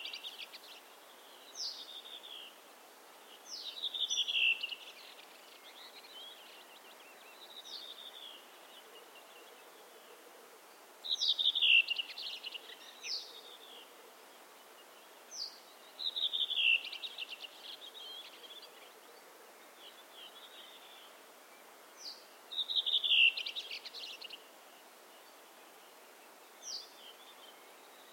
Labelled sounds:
Redwing (Turdus iliacus)
- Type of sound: song